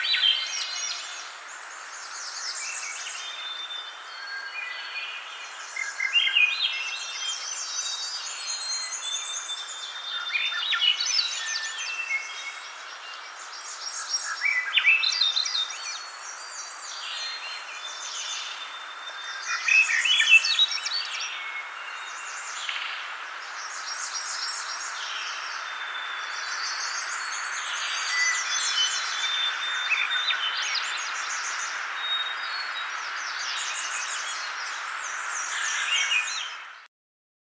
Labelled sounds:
Swainson's Thrush (Catharus ustulatus)
- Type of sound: song